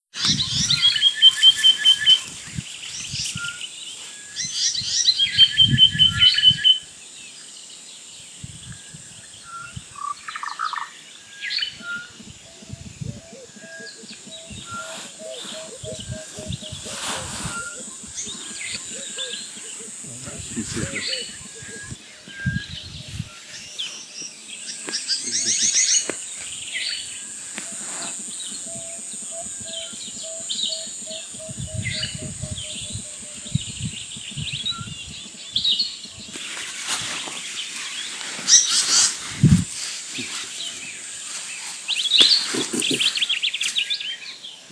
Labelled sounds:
Blue-mantled Crested Flycatcher (Trochocercus cyanomelas)
- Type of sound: song
- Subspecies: megalolophus
- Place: Matutuíne District, Maputo, Mozambique
- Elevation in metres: 30
- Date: 2014-10-31 10:15